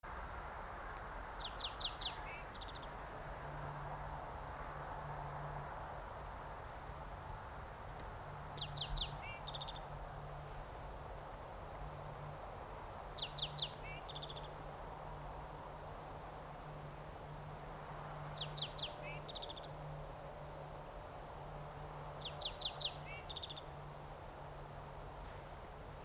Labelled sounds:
Little Bunting (Emberiza pusilla)
- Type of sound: song
- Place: Noyabrsk, Gorod Noyabr'sk, Yamalo-Nenetskiy, Russian Federation
- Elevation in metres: 100
- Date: 2018-05-25 06:00